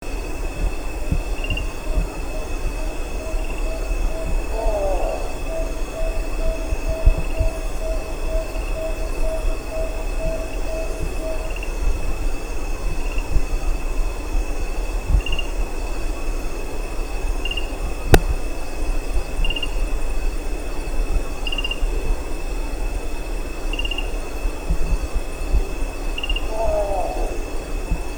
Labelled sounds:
Great Potoo (Nyctibius grandis)
- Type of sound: song
- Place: Ramal Seringal Cachoeira, Xapuri, Acre, Brazil
- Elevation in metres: 260
- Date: 2013-06-24 19:00